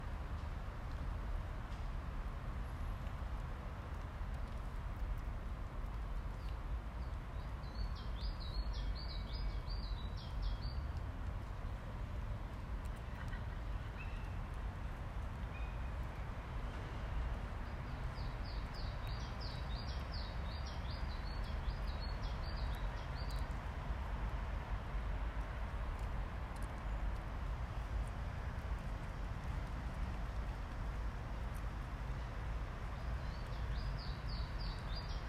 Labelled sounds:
Common Chiffchaff (Phylloscopus collybita)
- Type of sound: song
- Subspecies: tristis
- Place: Gamla begravningsplatsen, Malmö, Malmö Municipality, Skåne län, Sweden
- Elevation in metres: 0
- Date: 2020-06-10 14:30